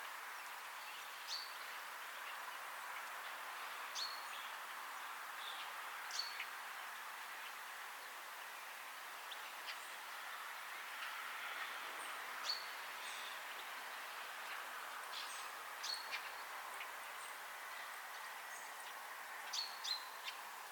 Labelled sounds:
Common Chaffinch (Fringilla coelebs)
- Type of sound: call
- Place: Baix Camp (near Cambrils), Tarragona, Catalunya, Spain
- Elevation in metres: 0
- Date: 2020-11-14 09:30